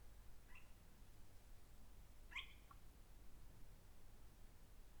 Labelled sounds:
Spotted Crake (Porzana porzana)
- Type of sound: nocturnal flight call
- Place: Wedel, Schleswig-Holstein, Germany
- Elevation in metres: 10
- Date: 2021-06-07 02:28
- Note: Zoom XYH-5 Stereo mic + ZOOM WSU-1 Universal Windscreen, no filter